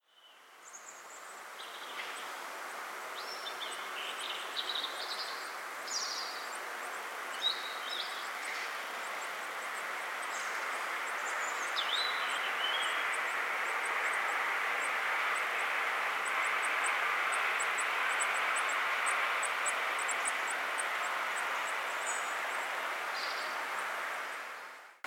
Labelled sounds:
Goldcrest (Regulus regulus)
- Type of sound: flight call
- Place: Bekemaheerd, Groningen, Groningen, Netherlands
- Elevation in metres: 0
- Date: 2018-10-17 07:00